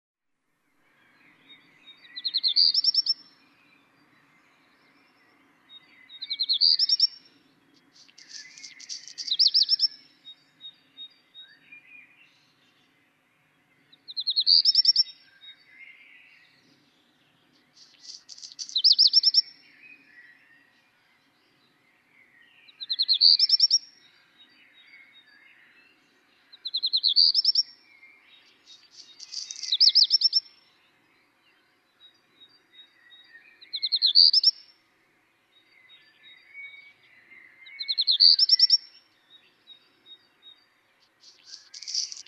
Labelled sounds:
Black Redstart (Phoenicurus ochruros)
- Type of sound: song
- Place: Rijmenam Kerk (near Bonheiden), Antwerpen, Vlaanderen, Belgium
- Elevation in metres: 10
- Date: 2020-05-31 04:50